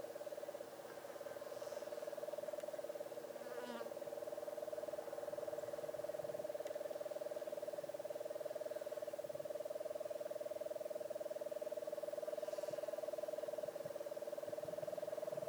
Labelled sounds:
Lesser Nighthawk (Chordeiles acutipennis)